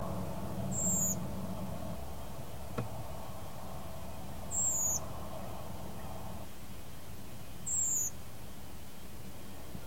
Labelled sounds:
Redwing (Turdus iliacus)
- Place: Straumsbukta, Norway
- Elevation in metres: 25
- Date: 2011-05-10 08:00